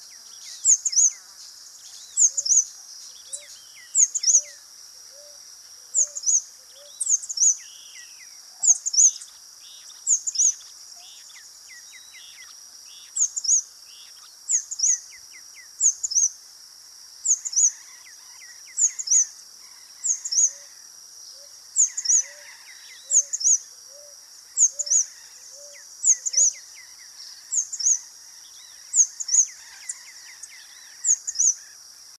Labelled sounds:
Chestnut-vented Conebill (Conirostrum speciosum)
- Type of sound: dawn song